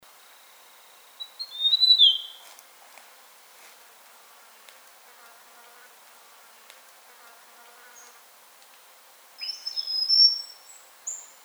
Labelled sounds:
Mountain Tailorbird (Phyllergates cucullatus)
- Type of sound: song
- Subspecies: stentor
- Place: Sulawesi, Lore Lindu, mid levels, Anaso Trail, North Lore, Poso, Indonesia
- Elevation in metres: 2100
- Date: 2014-08-15 14:00